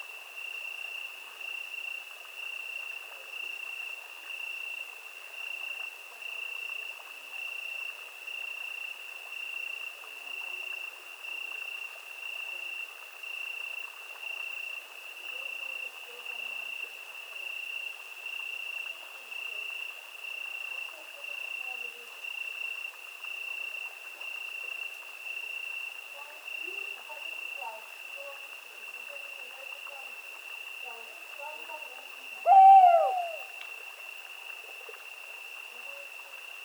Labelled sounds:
Tawny Owl (Strix aluco)
- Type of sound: call